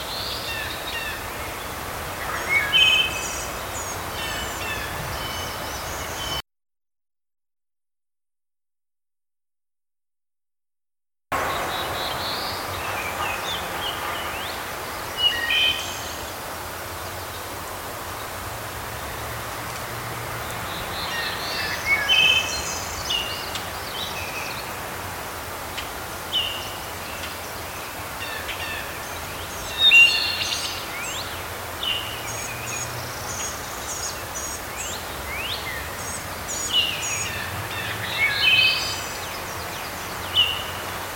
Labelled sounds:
Wood Thrush (Hylocichla mustelina)
- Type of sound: song